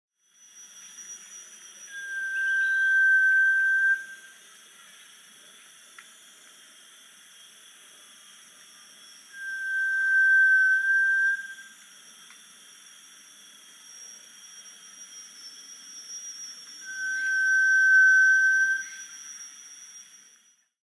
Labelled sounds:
Rail-babbler (Eupetes macrocerus)
- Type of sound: song
- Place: Yong trail. Taman Negara, Pahang, Malaysia
- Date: 2014-06-02 12:00